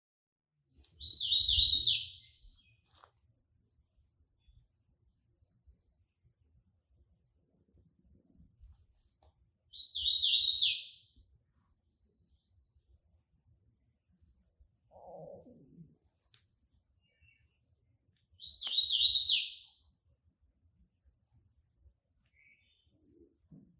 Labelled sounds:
Hooded Warbler (Setophaga citrina)
- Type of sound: song
- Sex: male
- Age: adult
- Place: Hamilton, Hamilton Division, Ontario, Canada
- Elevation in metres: 240
- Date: 2020-07-25 12:45
- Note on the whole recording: Some noise reduction applied